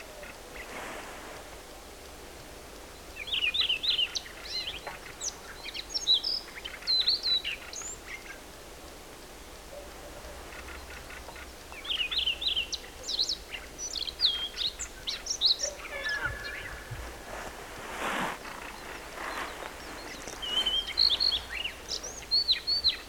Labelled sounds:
Siberian Rubythroat (Calliope calliope)
- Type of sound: song